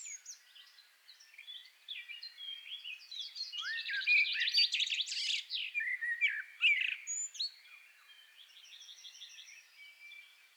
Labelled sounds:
Common Blackbird (Turdus merula)
- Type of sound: song